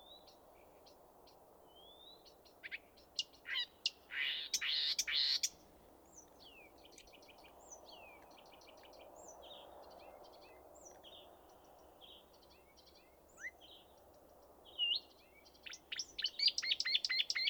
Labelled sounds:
Marsh Warbler (Acrocephalus palustris)
- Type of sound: song